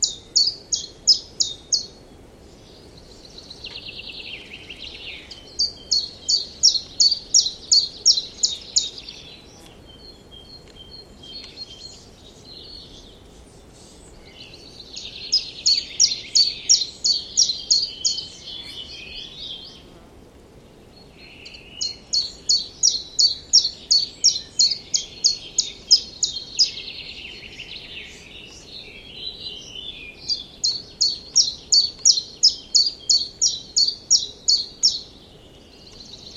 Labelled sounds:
Common Chiffchaff (Phylloscopus collybita)
- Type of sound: song